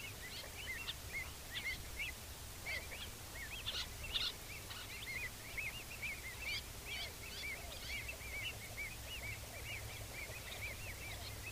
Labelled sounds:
Little Tern (Sternula albifrons)